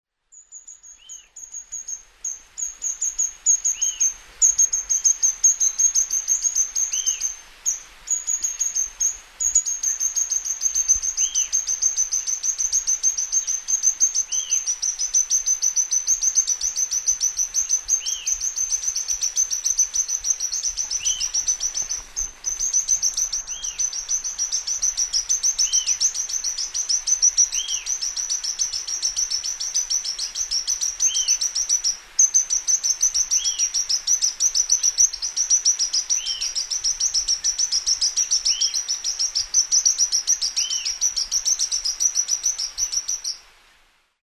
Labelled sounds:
Thorn-tailed Rayadito (Aphrastura spinicauda)
- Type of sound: alarm call
- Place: PN La Campana, Chile
- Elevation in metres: 400
- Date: 2007-09-29 07:00